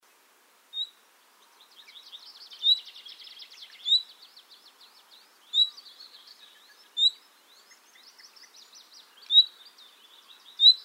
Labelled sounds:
Common Nightingale (Luscinia megarhynchos)
- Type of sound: call
- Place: K85-Fp10, Meijendel, Wassenaar, ZH, Netherlands
- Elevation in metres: 10
- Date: 2012-05-17 07:10
- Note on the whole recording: Hweet calls. No reason for disturbance detected. [52.120, 4.341]